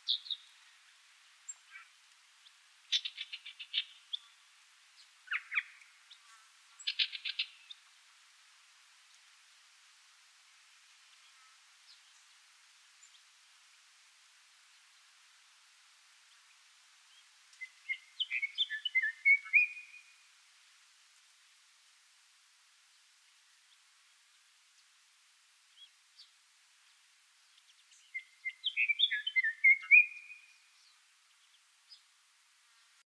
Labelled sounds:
Scott's Oriole (Icterus parisorum)
- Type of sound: song